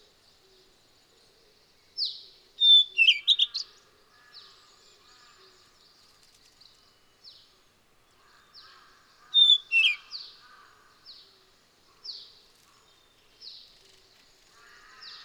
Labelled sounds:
Rusty-tailed Flycatcher (Ficedula ruficauda)
- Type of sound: song